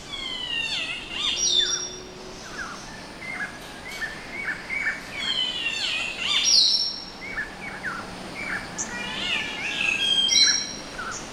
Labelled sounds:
Balicassiao (Dicrurus balicassius)
- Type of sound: song